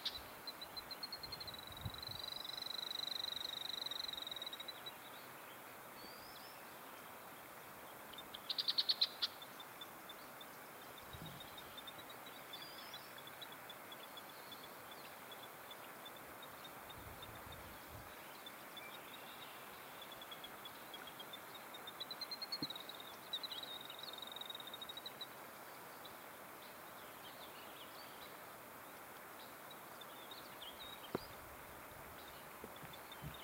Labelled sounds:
Killdeer (Charadrius vociferus)
- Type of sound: alarm call